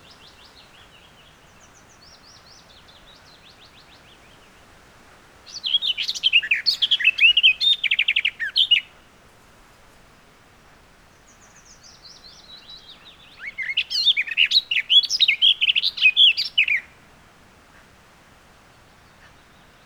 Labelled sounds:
Garden Warbler (Sylvia borin)